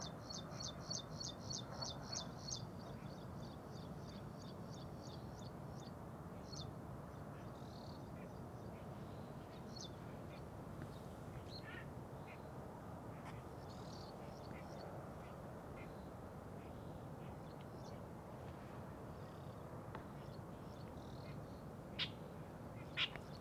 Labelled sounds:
Delicate Prinia (Prinia lepida)
- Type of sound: song